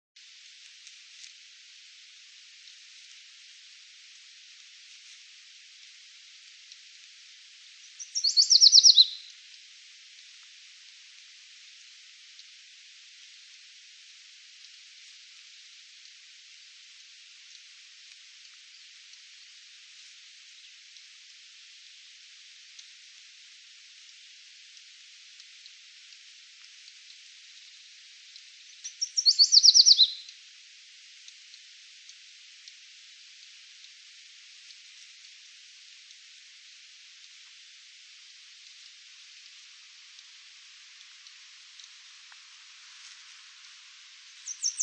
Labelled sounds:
American Yellow Warbler (Setophaga aestiva)
- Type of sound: song
- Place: Porterville, Tulare County, California, United States
- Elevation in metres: 2000
- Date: 2016-06-02 09:48